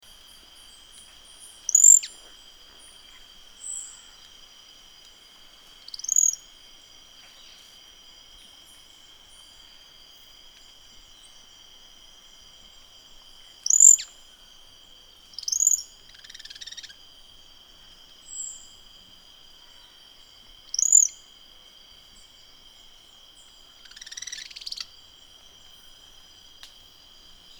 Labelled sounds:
White-bibbed Manakin (Corapipo leucorrhoa)
- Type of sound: lekking
- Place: Bellavista Reserve, Victoria, Caldas, Colombia
- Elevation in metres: 950
- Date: 2011-06-29 08:30
- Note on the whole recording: natural vocalizations. Both an adult male and a young male were perched near each other and doing short flights in the top of the tree where I had the mic pointed; I'm not sure which (or if it was both) was making the vocalizations in this cut